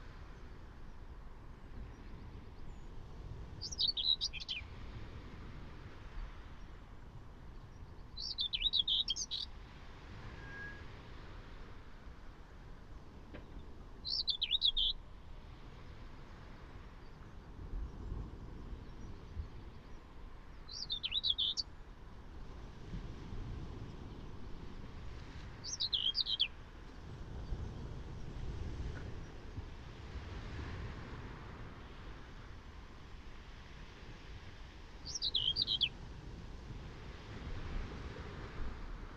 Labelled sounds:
Common Whitethroat (Curruca communis)